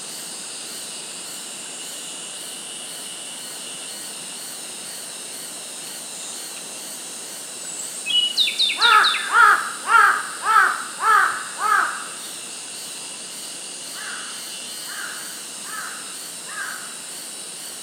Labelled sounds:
Okinawa Robin (Larvivora namiyei)
- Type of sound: song